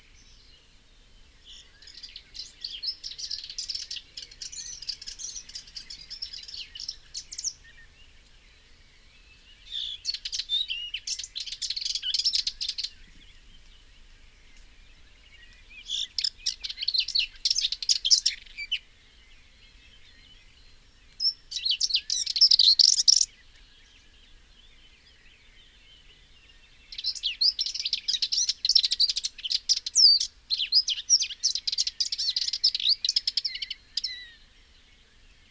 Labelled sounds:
Eastern Subalpine Warbler (Curruca cantillans)
- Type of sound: alarm call, song
- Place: Arboussols, Pyrénées-Orientales, Occitanie, France
- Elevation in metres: 600
- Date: 2017-05-26 09:05